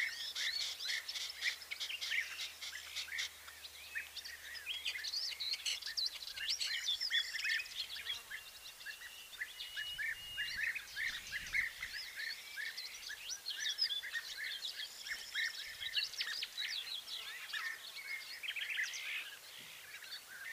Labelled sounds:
European Bee-eater (Merops apiaster)